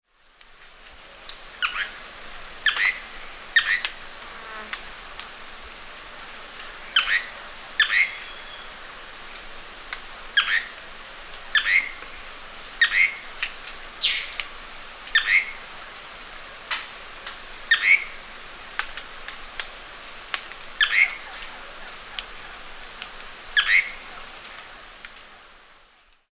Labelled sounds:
Snow-capped Manakin (Lepidothrix nattereri)
- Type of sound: canto
- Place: Campinaranas de Abunã, Brazil
- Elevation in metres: 100
- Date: 2018-07-15 10:05